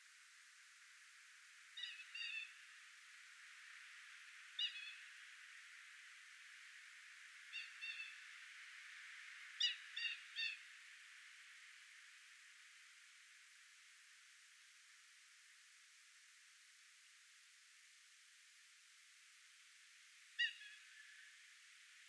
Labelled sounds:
Eurasian Coot (Fulica atra)